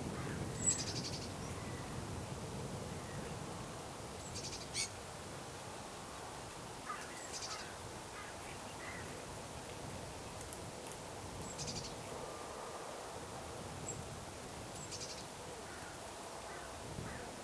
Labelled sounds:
Common Starling (Sturnus vulgaris)